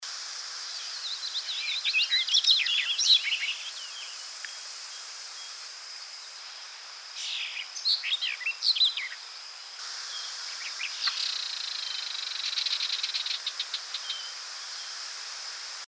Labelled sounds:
Barred Warbler (Curruca nisoria)
- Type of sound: alarm call, song
- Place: Racimierz, Western Pomerania, Poland
- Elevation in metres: 10
- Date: 2020-05-20 12:30